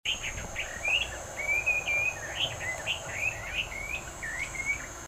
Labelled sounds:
Emperor Fairywren (Malurus cyanocephalus)
- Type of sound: song
- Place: km 120 on road from Tabubil to Kiunga, Papua New Guinea
- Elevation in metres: 800
- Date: 2009-08-13 12:00
- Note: partial song